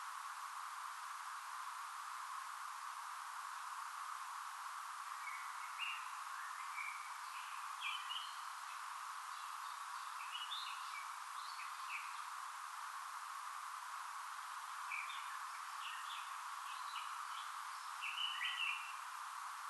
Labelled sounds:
Eurasian Blackcap (Sylvia atricapilla)
- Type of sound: song